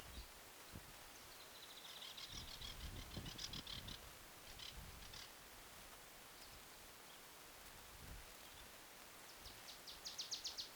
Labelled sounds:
Arabian Woodpecker (Dendrocoptes dorae)
- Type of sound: alarm call
- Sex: male
- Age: adult
- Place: Al Reeth, Al Reeth, Jazan, Saudi Arabia
- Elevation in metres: 1900
- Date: 2021-05-13 07:30
- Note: Agitated call given in response to playback